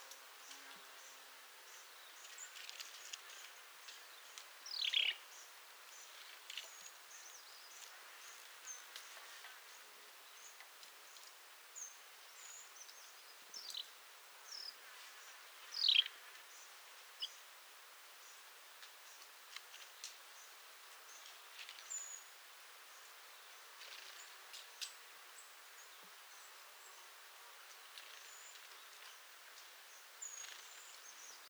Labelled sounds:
House Wren (Troglodytes aedon)